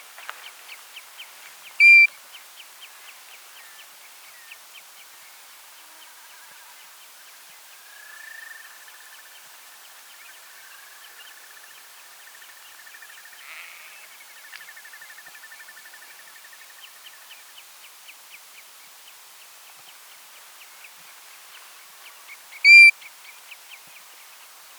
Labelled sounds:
European Golden Plover (Pluvialis apricaria)
- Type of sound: alarm call
- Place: Western Region, Iceland
- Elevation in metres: 20
- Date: 2018-07-14 05:00